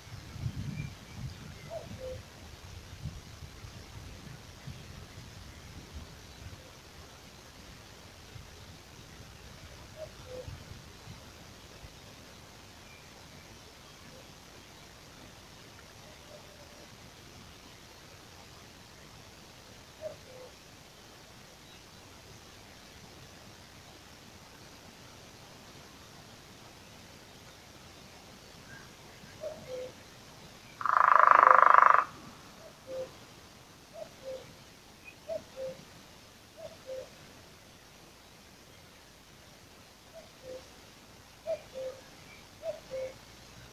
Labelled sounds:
Lesser Spotted Woodpecker (Dryobates minor)
- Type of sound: drumming